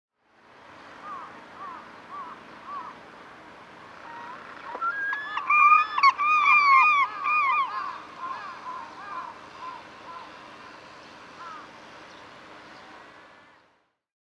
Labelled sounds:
Slaty-backed Gull (Larus schistisagus)
- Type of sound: call
- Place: Rausu area, Hokkaido, Japan
- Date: 2015-06-03 15:00